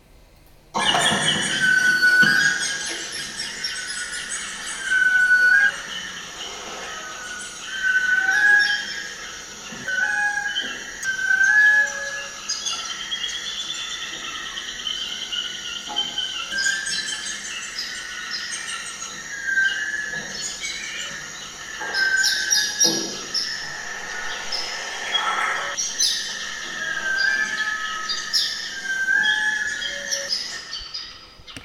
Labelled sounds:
Sunbittern (Eurypyga helias)
- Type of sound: call, cranioleuca vulpina
- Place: Agronomia UFGO - Rio Meia Ponte/Córrego Samambaia., Brazil
- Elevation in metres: 800
- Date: 2017-11-23 19:00
- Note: Área pesquisa acadêmica -muito bem preservada dentro do Campus - UFGO